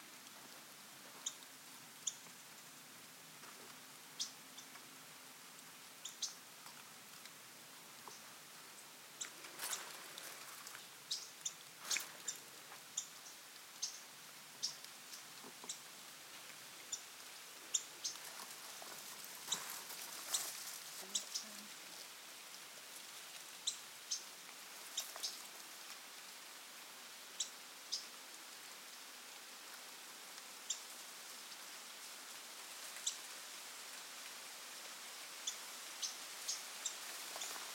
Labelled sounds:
Audubon's Warbler (Setophaga auduboni)
- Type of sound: call